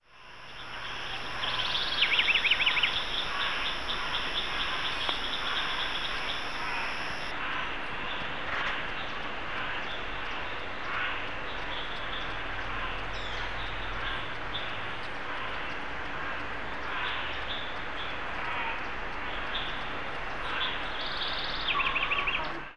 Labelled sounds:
House Wren (Troglodytes aedon)
- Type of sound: song
- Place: Sarapiquí, Heredia, Costa Rica
- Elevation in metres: 110
- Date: 2011-11-02 17:25
- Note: Song at 0:01 second and 0:21 second marks